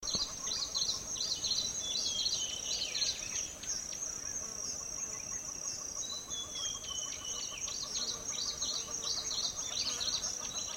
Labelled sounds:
Long-billed Crombec (Sylvietta rufescens)
- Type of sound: song
- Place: Brindavan River Camp, Zambezi River, Zambia
- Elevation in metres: 360
- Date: 2014-12-29 06:00